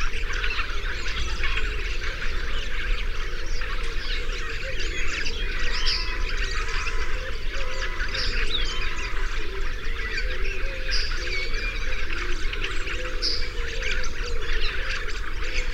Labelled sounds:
Fieldfare (Turdus pilaris)